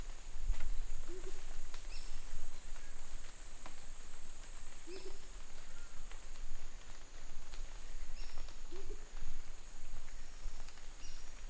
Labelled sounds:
Amazonian Motmot (Momotus momota)
- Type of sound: song
- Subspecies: momota
- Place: Iwokrama forest, Atta Harpy Eagle nest trail, Guyana
- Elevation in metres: 100
- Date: 2010-03-16 11:51